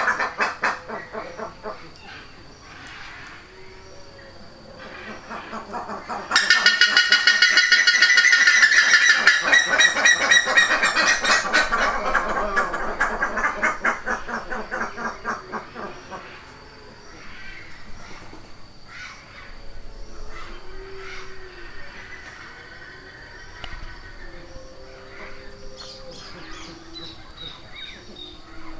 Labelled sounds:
Buff-necked Ibis (Theristicus caudatus)
- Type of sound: dawn song